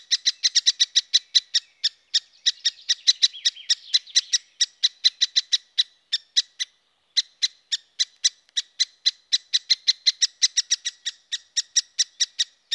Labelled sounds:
Lesser Spotted Woodpecker (Dryobates minor)
- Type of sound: alarm call